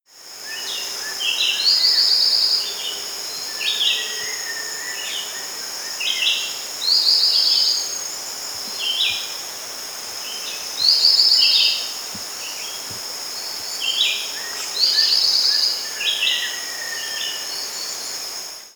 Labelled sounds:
White-lored Tyrannulet (Ornithion inerme)
- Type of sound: song
- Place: Kourou, piste de la Montagne Plomb, French Guiana
- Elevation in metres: 10
- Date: 2020-07-16 06:30